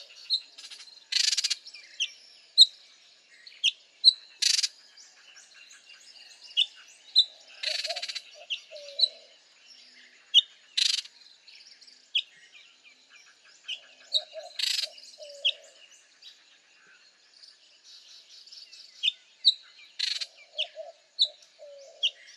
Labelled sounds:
Streak-backed Oriole (Icterus pustulatus)
- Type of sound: dawn song